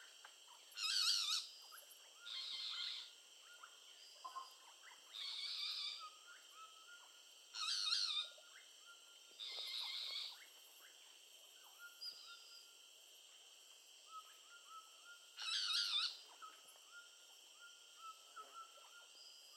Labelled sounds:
Boat-billed Flycatcher (Megarynchus pitangua)
- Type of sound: call
- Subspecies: pitangua
- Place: San Jose de Payamino (near San José de Payamino), Cantón de Loreto, Orellana, Ecuador
- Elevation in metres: 320
- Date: 2023-08-28 17:30